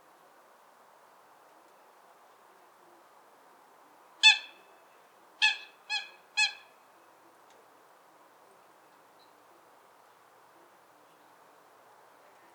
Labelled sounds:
Eurasian Coot (Fulica atra)
- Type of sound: call, nocturnal flight call
- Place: Ida Gerhard, Netherlands
- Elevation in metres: 10
- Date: 2021-03-17 21:14